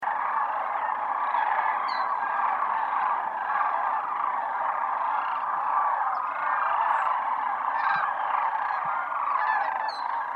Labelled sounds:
Sandhill Crane (Antigone canadensis)
- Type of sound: call
- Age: adult
- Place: Whitewater Draw WA, near McNeal, Cochise Co, Arizona, United States
- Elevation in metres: 1200
- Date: 2020-11-12 16:10
- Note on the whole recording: calls from distant, large flock of a couple of thousand that had flushed from a field